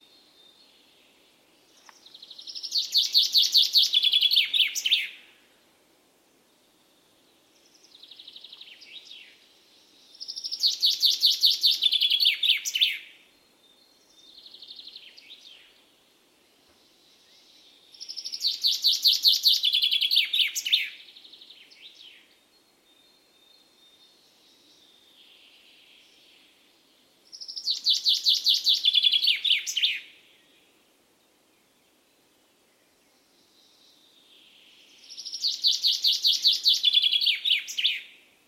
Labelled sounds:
Common Chaffinch (Fringilla coelebs)
- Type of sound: song
- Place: Tuksi, Noarootsi Parish, Lääne maakond, Estonia
- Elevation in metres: 30
- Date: 2015-05-24 20:30
- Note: Noise removal with Audacity